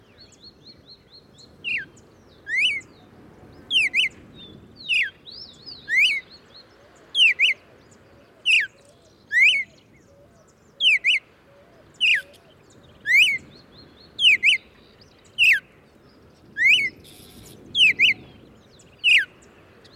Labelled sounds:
Red-crested Cardinal (Paroaria coronata)
- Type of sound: song
- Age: adult
- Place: Barra do Quaraí, Rio Grande do Sul, Brazil
- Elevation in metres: 50
- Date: 2022-12-12 09:30
- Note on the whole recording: Três indivíduos interagindo